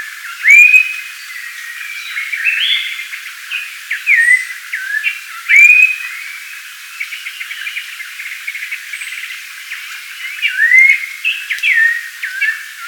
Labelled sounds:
Tanzanian Illadopsis (Illadopsis distans)
- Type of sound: song